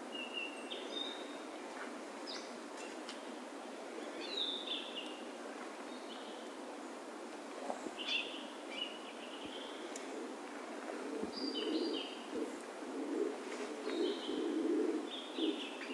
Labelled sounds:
Bolle's Pigeon (Columba bollii)
- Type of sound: song